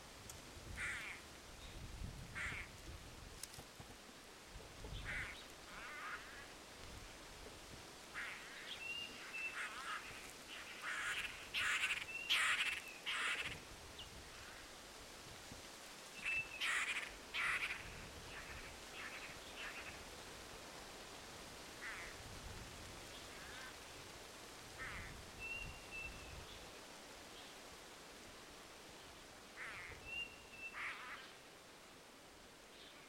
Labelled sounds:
Broad-billed Roller (Eurystomus glaucurus)
- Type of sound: call
- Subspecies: afer
- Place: Parc National de la Comoé, northern area., Ivory Coast
- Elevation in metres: 260
- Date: 2016-05-02 08:00